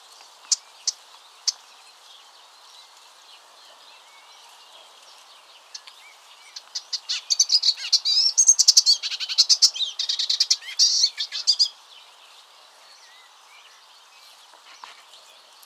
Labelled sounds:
Western Olivaceous Warbler (Iduna opaca)
- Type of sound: call, song
- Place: charca de diego puertas, los palacios, sevilla, andalucía, Spain
- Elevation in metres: 10
- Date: 2018-05-04 21:30